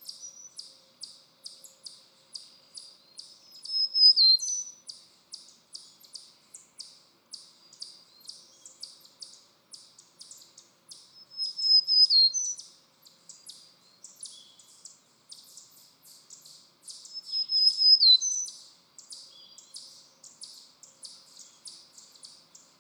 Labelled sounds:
Black-throated Green Warbler (Setophaga virens)
- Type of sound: song